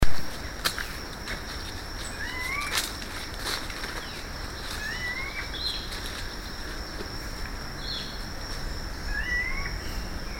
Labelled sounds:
Ruddy Foliage-gleaner (Clibanornis rubiginosus)
- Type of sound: song
- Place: Vereda Guanata, Zetaquirá, Boyacá, Colombia
- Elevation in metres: 1500
- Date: 2017-03-31 17:05
- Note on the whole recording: Two Individual recorded in a shade-grown coffee